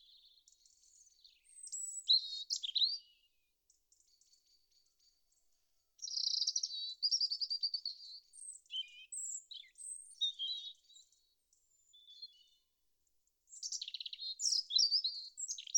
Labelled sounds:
European Robin (Erithacus rubecula)
- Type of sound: song